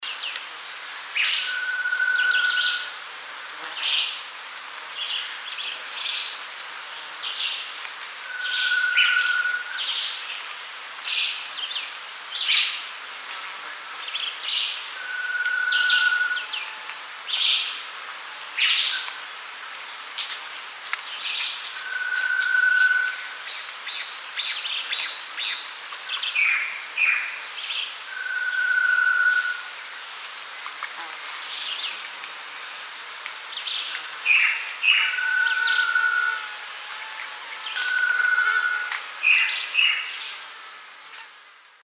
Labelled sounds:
Solitary Tinamou (Tinamus solitarius)
- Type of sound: song
- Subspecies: solitarius
- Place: Reserva Volta Velha, Itapoá, SC, Brazil
- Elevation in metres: 10
- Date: 2002-12-01 08:56
- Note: Coastal forest on white sand. Song 'B', the 'chororocada', is heard at the height of the breeding season